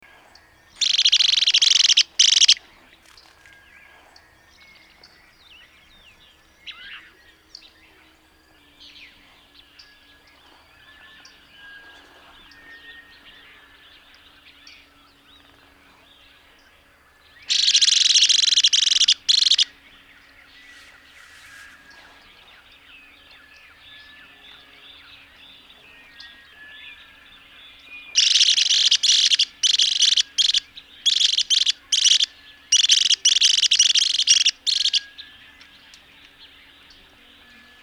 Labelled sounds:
Rufous-sided Pygmy Tyrant (Euscarthmus rufomarginatus)
- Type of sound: call
- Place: Pampa de San Lorenzo, Riberalta, Beni, Bolivia
- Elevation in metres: 160
- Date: 2013-08-30 07:15
- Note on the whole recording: response to playback from a pair of birds moving through low bushes in fairly open, very grassy cerrado